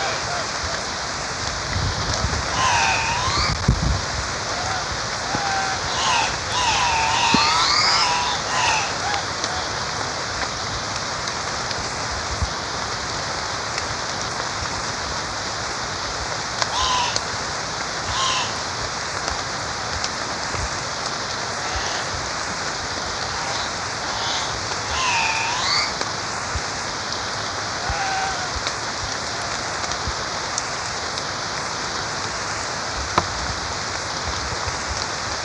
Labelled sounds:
Andean Cock-of-the-rock (Rupicola peruvianus)
- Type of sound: song